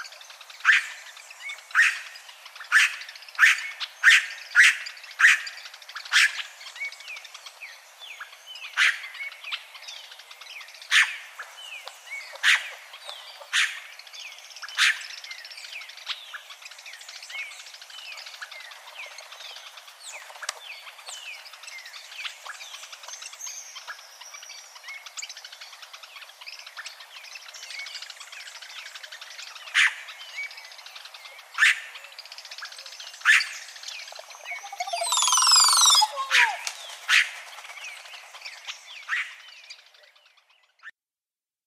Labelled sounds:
Crested Oropendola (Psarocolius decumanus)
- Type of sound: song